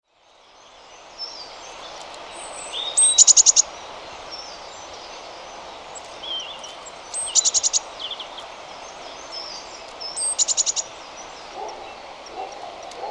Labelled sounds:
Great Tit (Parus major)
- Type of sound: call, song
- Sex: male
- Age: adult
- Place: Sisalde, Ames, A Coruña, Galicia, Spain
- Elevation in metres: 30
- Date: 2023-02-02 17:30